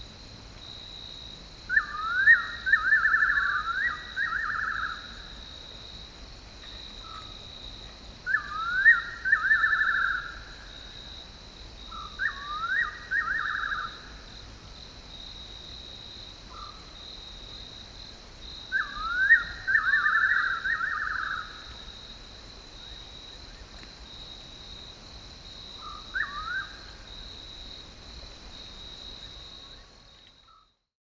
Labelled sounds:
Fiery-necked Nightjar (Caprimulgus pectoralis)
- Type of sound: song